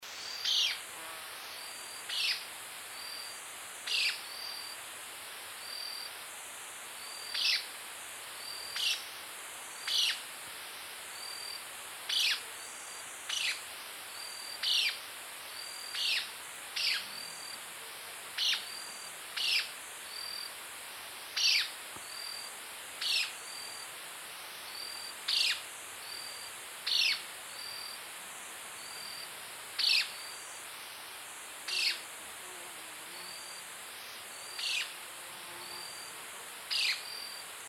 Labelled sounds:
Black-capped Foliage-gleaner (Philydor atricapillus)
- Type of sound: call
- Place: Rio Preto, Itanhaém, São Paulo, Brazil
- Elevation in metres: 15
- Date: 1996-07-20 08:10
- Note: DCB 113-8B